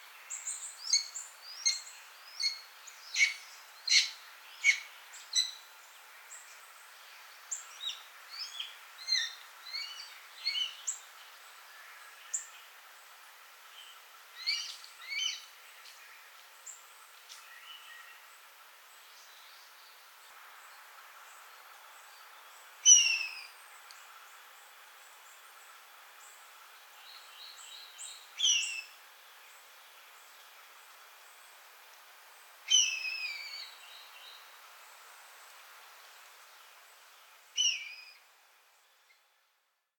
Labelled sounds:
Blue Jay (Cyanocitta cristata)
- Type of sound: subsong